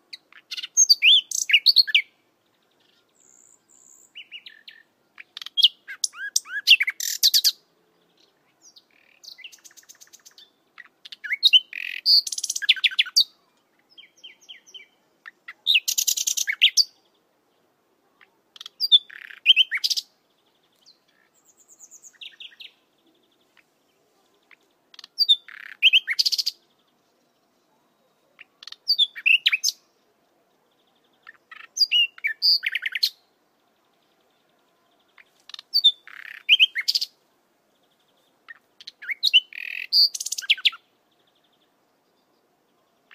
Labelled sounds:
Common Nightingale (Luscinia megarhynchos)
- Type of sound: aberrant